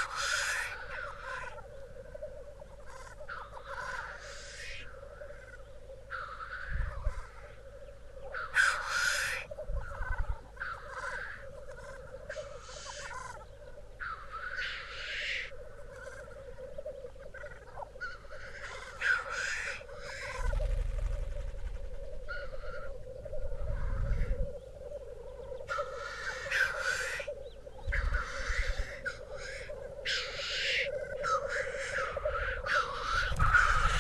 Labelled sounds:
Black Grouse (Lyrurus tetrix)